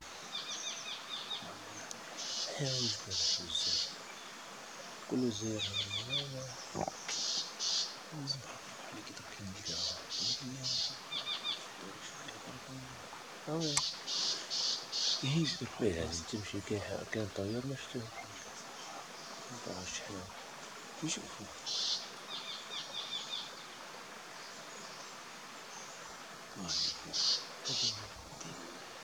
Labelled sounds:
Algerian Nuthatch (Sitta ledanti)
- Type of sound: alarm call, call
- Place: Lerabaa forest of Ouadjana, Jijel Province, Algeria
- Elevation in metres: 1100
- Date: 2018-09-24 09:09
- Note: New fifth biotope for Algerian Nuthatch. The forest consists mainly of Algerian oaks and Mirbeck’s oaks (Quercus canariensis), as well as many Cork oaks (Quercus suber) but very few trees of African oak (Quercus afares). We also noted the presence of other families, such as the Bay laurel (Laurus nobilis), Wild cherry (Prunus avium) and Poplar (Populus). Therefore, the forest was dominated by Algerian Oaks (Quercus canariensis) which are the Nuthatch’s favorite habitat. For now and as a security measure the coordinates of the site are not 100% accurate